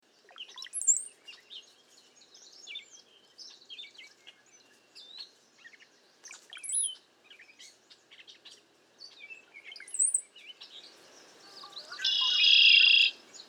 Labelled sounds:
Brown-headed Cowbird (Molothrus ater)
- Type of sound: call, song
- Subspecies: ater
- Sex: male
- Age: adult
- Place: Tawas Point State Park (near East Tawas), Iosco County, Michigan, United States
- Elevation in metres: 180
- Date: 2023-05-18 11:55
- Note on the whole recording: four males together 5-7 m up on the lower limbs of a deciduous tree, interacting with each other